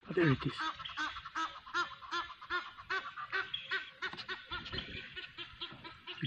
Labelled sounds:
Egyptian Goose (Alopochen aegyptiaca)
- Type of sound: call
- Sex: female, male
- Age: adult
- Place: Lake Manyara National Park, Babati, Arusha, Tanzania
- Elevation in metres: 950
- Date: 2022-02-13 10:50
- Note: birds in courtship display chasing each other